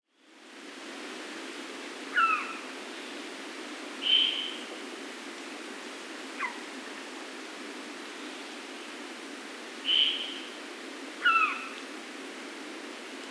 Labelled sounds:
Australian Owlet-nightjar (Aegotheles cristatus)
- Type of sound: call
- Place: Duck Creek, Bogan Shire Council, New South Wales, Australia
- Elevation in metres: 160
- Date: 2020-08-31 03:30